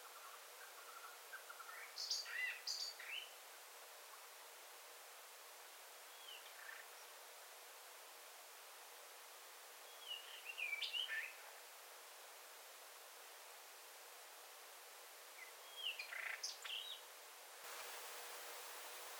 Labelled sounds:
Little Rock Thrush (Monticola rufocinereus)
- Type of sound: song